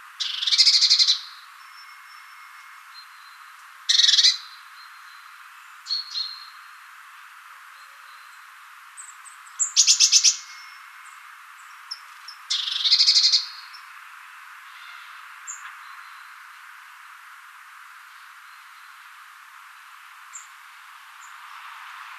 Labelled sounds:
Eurasian Blue Tit (Cyanistes caeruleus)
- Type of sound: call